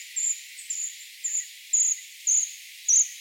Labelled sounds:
Short-toed Treecreeper (Certhia brachydactyla)
- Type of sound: call
- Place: Westbroek, De Bilt, Utrecht, Netherlands
- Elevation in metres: 0
- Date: 2020-11-11 15:04